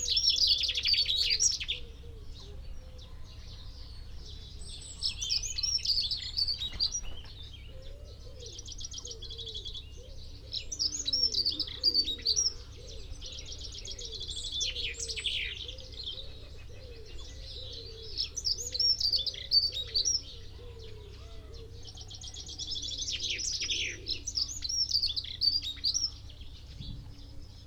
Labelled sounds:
Common Chaffinch (Fringilla coelebs)
- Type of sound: song